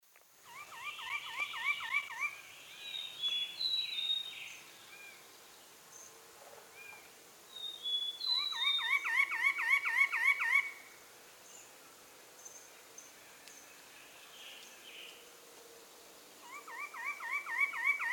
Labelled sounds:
White-breasted Nuthatch (Sitta carolinensis)
- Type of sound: song
- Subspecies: aculeata
- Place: Middle Peak, San Diego, California, United States
- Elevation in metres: 1700
- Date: 2000-04-16 08:45